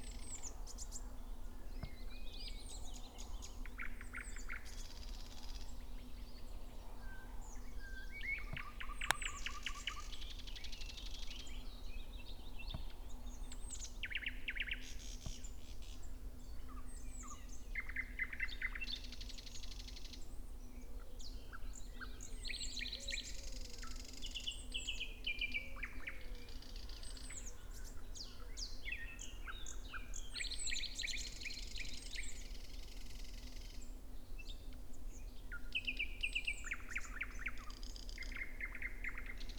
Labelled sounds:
Thrush Nightingale (Luscinia luscinia)
- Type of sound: song